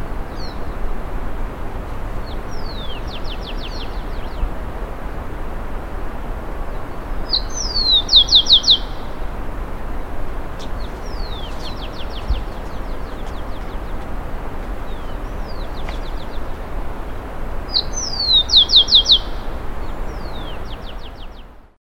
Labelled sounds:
Rufous-collared Sparrow (Zonotrichia capensis)
- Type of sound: song